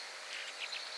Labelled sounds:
Ring Ouzel (Turdus torquatus)
- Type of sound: flight call, various calls
- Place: Lège-Cap-Ferret, Gironde, Nouvelle-Aquitaine, France
- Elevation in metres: 10
- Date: 2019-10-22 09:00